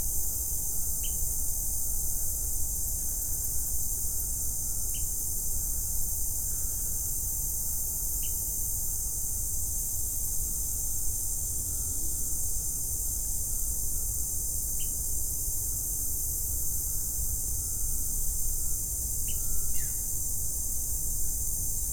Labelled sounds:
Alder Flycatcher (Empidonax alnorum)
- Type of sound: call
- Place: 1 (near Elm Grove), Bossier Parish, Louisiana, United States
- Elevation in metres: 40
- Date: 2013-08-09 08:06
- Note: Same as XC215904 slightly after and closer